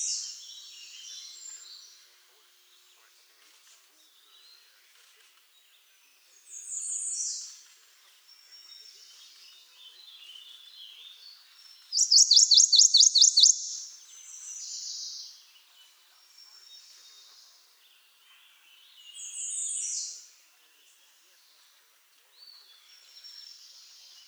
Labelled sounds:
Prothonotary Warbler (Protonotaria citrea)
- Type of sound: song